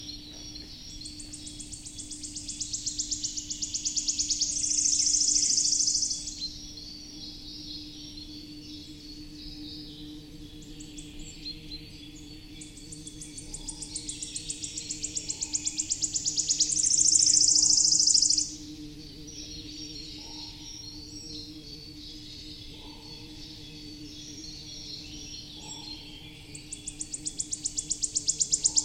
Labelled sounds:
Wood Warbler (Phylloscopus sibilatrix)
- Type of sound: song
- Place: Veckholms skjutfält, Uppland, Sweden
- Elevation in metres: 40
- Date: 2019-05-12 09:36